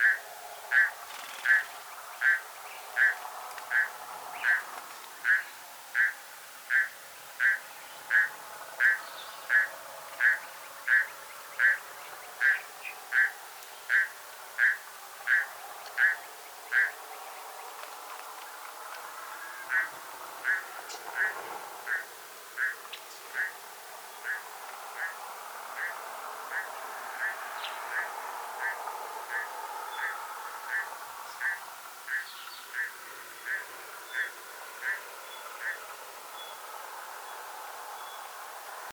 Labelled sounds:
Pririt Batis (Batis pririt)
- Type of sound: song